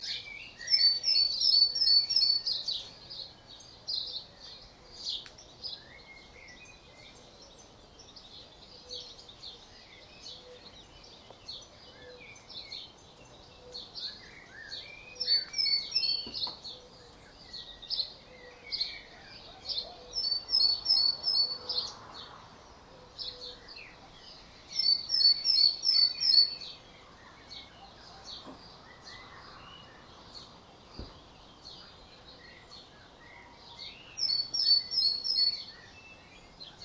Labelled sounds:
Great Tit (Parus major)
- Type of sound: song
- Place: Poitiers, Vienne, Nouvelle-Aquitaine, France
- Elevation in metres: 100
- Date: 2018-05-27 09:30
- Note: Same bird as XC438243 but with another song